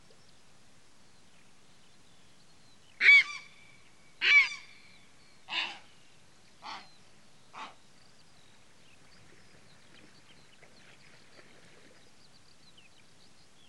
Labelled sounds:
Grey Heron (Ardea cinerea)
- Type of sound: nocturnal flight call
- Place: Ballyvoge, Cork, County Cork, Ireland
- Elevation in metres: 50
- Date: 2022-05-30 02:00